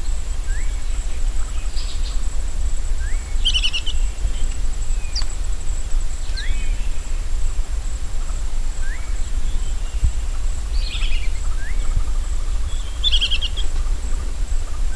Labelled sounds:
Red-backed Mousebird (Colius castanotus)